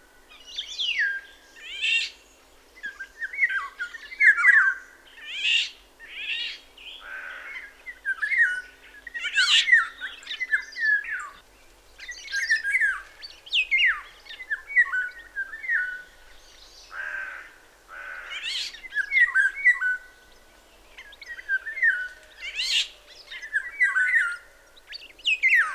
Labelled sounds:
Eurasian Golden Oriole (Oriolus oriolus)